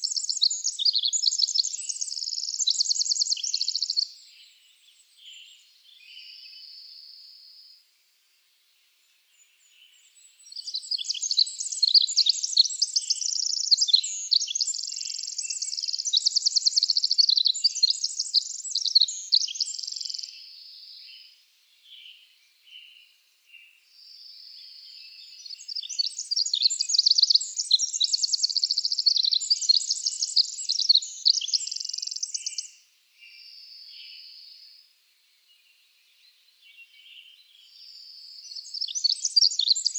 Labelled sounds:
Pacific Wren (Troglodytes pacificus)
- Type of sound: song